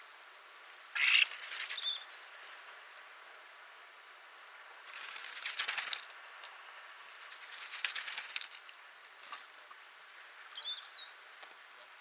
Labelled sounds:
Common Starling (Sturnus vulgaris)
- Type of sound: flight call, wing beats
- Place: Armorique Natural Regional Park (near Ouessant), Finistère, Bretagne, France
- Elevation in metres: 30
- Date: 2018-10-29 09:00